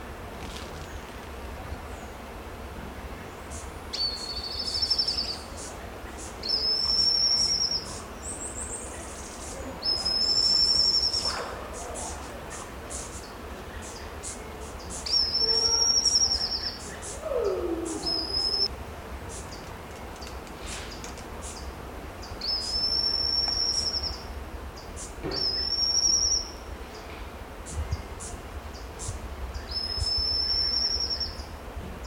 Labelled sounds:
White-rumped Hawk (Parabuteo leucorrhous)
- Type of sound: call